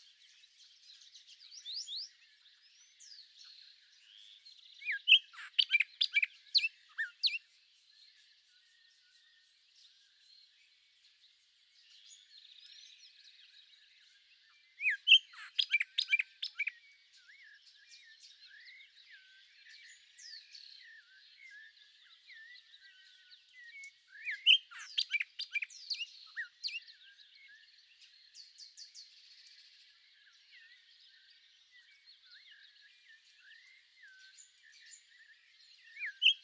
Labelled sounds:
Blue Mockingbird (Melanotis caerulescens)